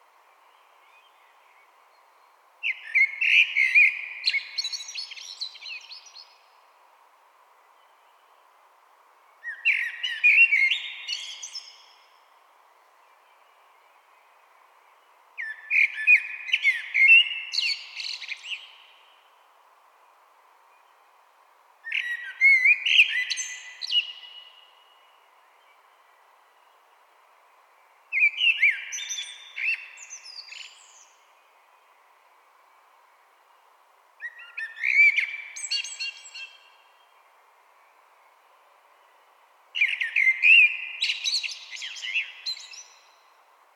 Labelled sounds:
Common Blackbird (Turdus merula)
- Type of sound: song
- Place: Stockholm, Stockholm Municipality, Stockholms län, Sweden
- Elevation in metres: 40
- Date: 2020-05-16 04:30
- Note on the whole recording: My local male singing, recorded from my apartment window